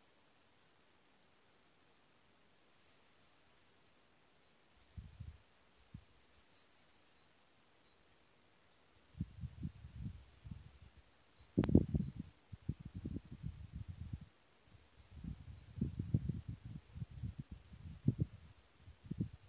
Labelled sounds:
Eurasian Blue Tit (Cyanistes caeruleus)
- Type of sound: song